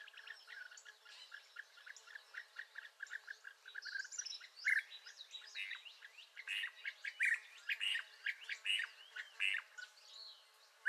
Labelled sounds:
Brown-crested Flycatcher (Myiarchus tyrannulus)